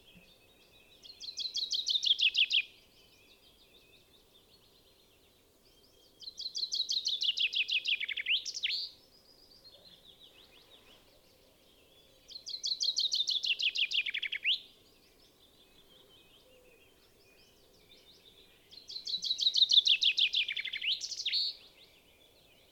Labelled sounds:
Common Chaffinch (Fringilla coelebs)
- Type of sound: song